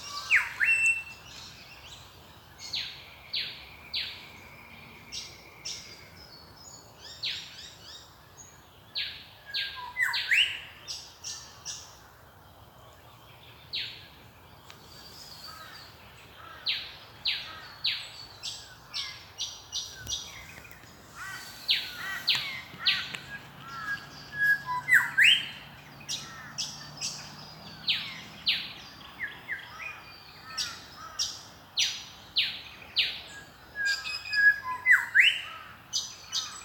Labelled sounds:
Grey Shrikethrush (Colluricincla harmonica)
- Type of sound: song